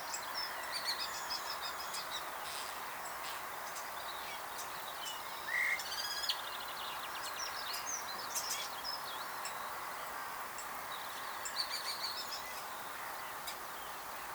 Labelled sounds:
Common Starling (Sturnus vulgaris)